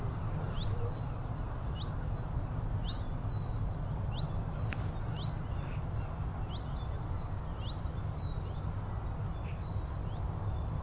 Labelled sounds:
Common Chiffchaff (Phylloscopus collybita)
- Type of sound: call
- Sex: male
- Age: adult
- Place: Great Britain, Somerset, England, United Kingdom
- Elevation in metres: 10
- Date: 2021-09-04 07:30